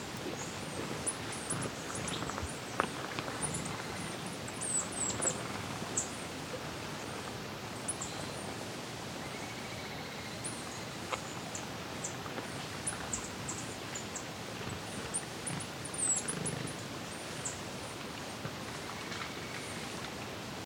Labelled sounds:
Blue-and-black Tanager (Tangara vassorii)
- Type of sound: call